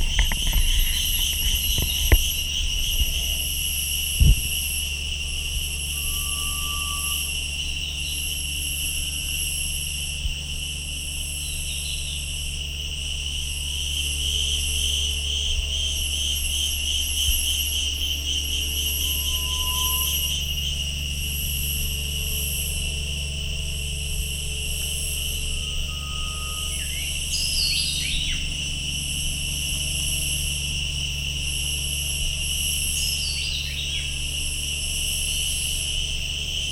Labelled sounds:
Palau Bush Warbler (Horornis annae)
- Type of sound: song